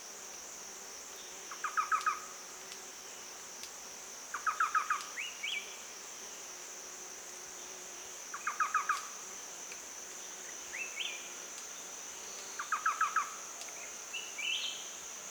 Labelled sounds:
Orange-breasted Trogon (Harpactes oreskios)
- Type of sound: song
- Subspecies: stellae
- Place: Chiang Dao paddies E slope forest, Thailand
- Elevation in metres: 440
- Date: 2016-02-29 11:13
- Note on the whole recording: 10 min before recording an unidentified trogon was seen for a second before it disappeared into the canopy